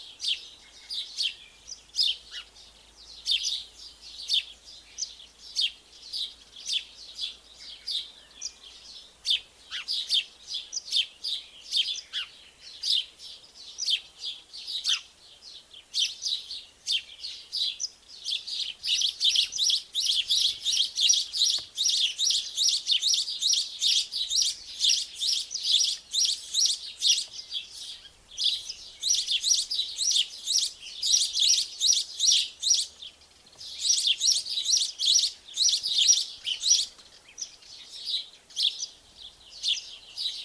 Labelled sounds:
House Sparrow (Passer domesticus)